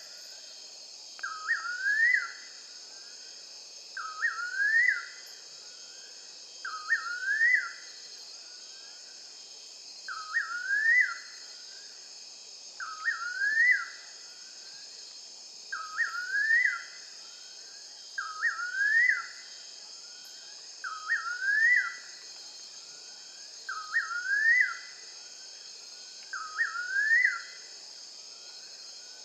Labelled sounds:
Silky-tailed Nightjar (Antrostomus sericocaudatus)
- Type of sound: song